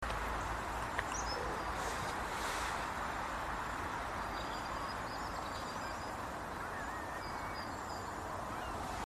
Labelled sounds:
Common Sandpiper (Actitis hypoleucos)
- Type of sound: song
- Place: Margem do Rio Minho, Vila Nova de Cerveira, Viana do Castelo, Portugal
- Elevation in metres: 0
- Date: 2018-01-20 12:00